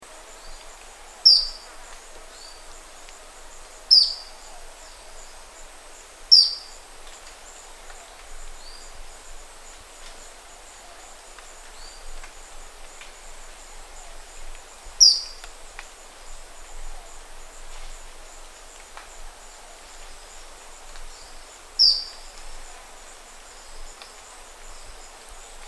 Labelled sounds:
Red-headed Manakin (Ceratopipra rubrocapilla)
- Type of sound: chamado
- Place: Abunã - Transecto 10 - MD, Porto Velho-RO, Rondônia, Brazil
- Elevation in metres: 105
- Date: 2015-11-03 09:20